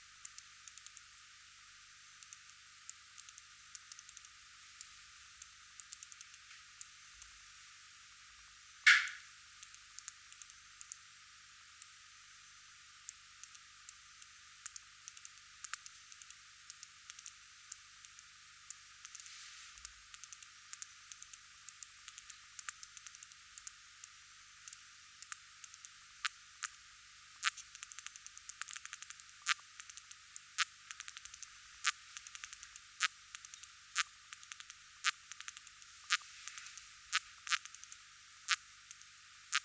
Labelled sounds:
Sickle-bearing Bush-cricket (Phaneroptera falcata)
- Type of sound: calling song